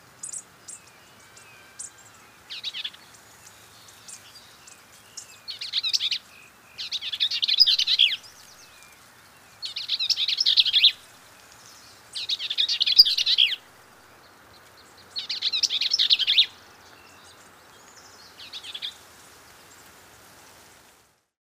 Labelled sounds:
Bell's Vireo (Vireo bellii)